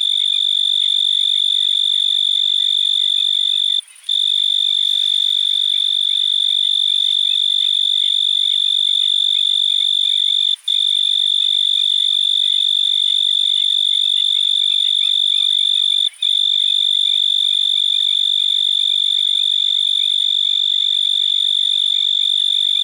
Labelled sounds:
Vineyard Mole-cricket (Gryllotalpa vineae)
- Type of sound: calling song